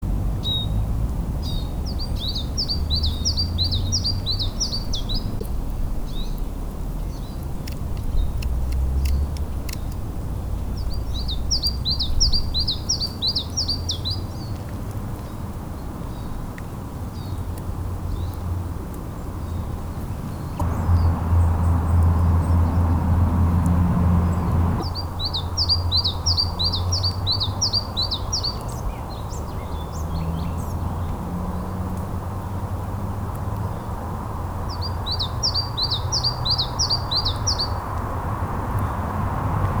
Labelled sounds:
Common Chiffchaff (Phylloscopus collybita)
- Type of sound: song
- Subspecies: tristis
- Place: Beloretskiy rayon, Respublika Bashkortostan, Russian Federation
- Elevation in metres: 600
- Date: 2016-05-04 16:30